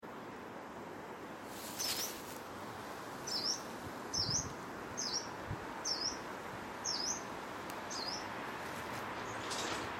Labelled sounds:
Yellow-browed Warbler (Phylloscopus inornatus)
- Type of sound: call
- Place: Koksijde, West-Vlaanderen, Vlaanderen, Belgium
- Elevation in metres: 10
- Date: 2018-10-27 11:00